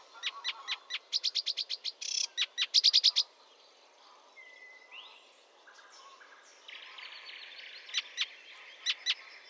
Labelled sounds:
Sedge Warbler (Acrocephalus schoenobaenus)
- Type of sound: song
- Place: Hässlö, Västerås, Sweden
- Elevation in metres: 10
- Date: 2015-05-21 03:51